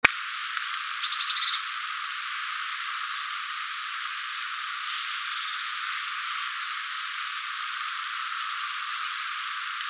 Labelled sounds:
Eurasian Blue Tit (Cyanistes caeruleus)
- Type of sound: alarm call
- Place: Tailly, Côte-d'Or, Bourgogne Franche-Comté, France
- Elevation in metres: 200
- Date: 2016-08-26 09:00